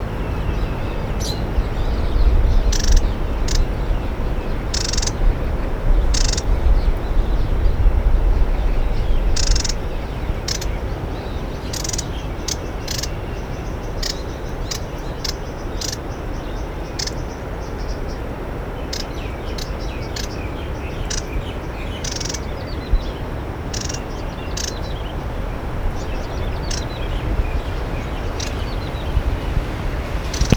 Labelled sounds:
Manchurian Bush Warbler (Horornis canturians)
- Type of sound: call
- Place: 金山清水濕地, Taiwan
- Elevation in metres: 0
- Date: 2024-02-24 08:04